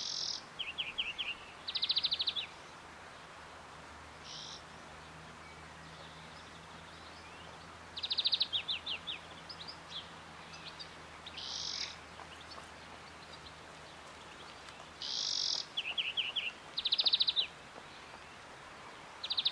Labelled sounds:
European Greenfinch (Chloris chloris)
- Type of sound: song